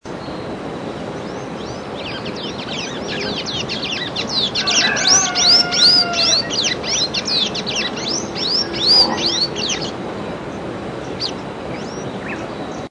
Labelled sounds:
Sayaca Tanager (Thraupis sayaca)
- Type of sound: song
- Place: Porteiras, Altinho, Pernambuco, Brazil
- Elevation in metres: 460
- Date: 2005-12-23 07:55